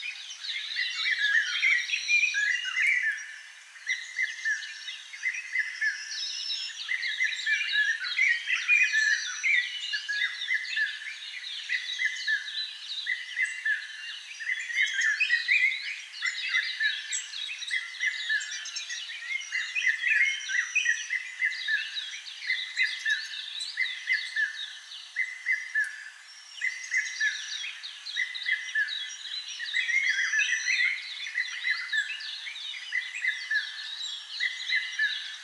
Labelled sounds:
White-browed Robin-Chat (Cossypha heuglini)
- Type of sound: song
- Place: Mullers Mountain Lodge, Lushoto, Tanga Region, Tanzania
- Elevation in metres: 1600
- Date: 2018-12-17 06:00
- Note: Morning chorus, H6 overnight recording. Great thanks to James Bradley for ID-help!